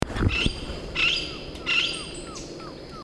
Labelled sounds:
Blue-headed Parrot (Pionus menstruus)
- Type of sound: call
- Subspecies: reichenowi
- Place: RPPN Estação Veracel, Porto Seguro-BA, Bahia, Brazil
- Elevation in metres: 80
- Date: 2022-07-03 07:00